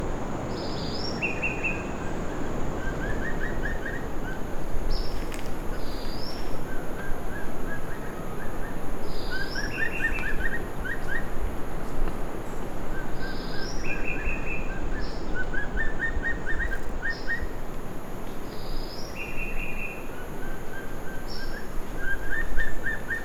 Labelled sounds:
Wing-barred Piprites (Piprites chloris)
- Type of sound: song
- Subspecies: tschudii
- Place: Putumayo, Mocoa, Vereda San Matín, Finca La Pradera, Colombia
- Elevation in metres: 1500
- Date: 2015-06-10 11:00